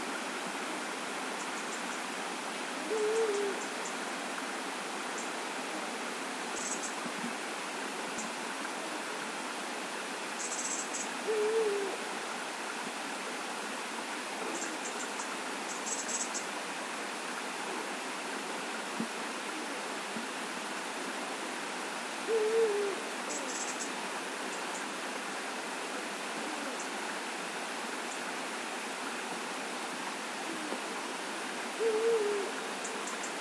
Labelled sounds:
Eurasian Eagle-Owl (Bubo bubo)
- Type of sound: song